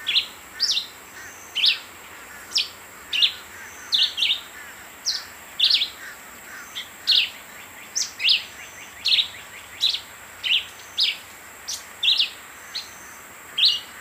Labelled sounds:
Yellow-green Vireo (Vireo flavoviridis)
- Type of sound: song